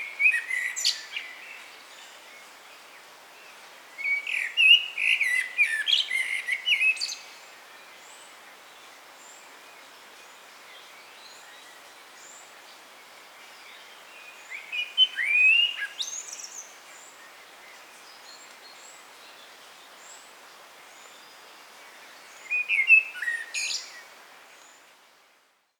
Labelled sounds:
Common Blackbird (Turdus merula)
- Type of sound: song